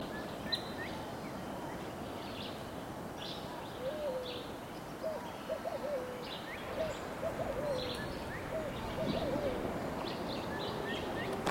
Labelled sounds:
Red-billed Pigeon (Patagioenas flavirostris)
- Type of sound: song
- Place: Guanacaste, Costa Rica
- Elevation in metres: 10
- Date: 2015-03-27 06:00